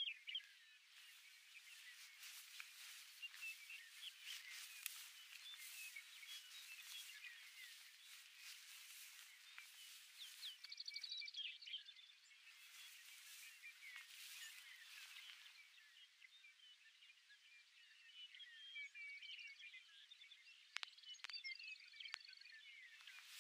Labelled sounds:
Baird's Sparrow (Centronyx bairdii)
- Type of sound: song